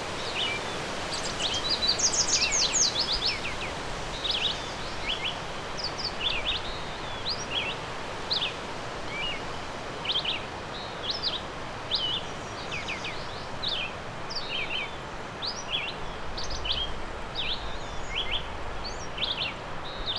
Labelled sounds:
Red-eyed Vireo (Vireo olivaceus)
- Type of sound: song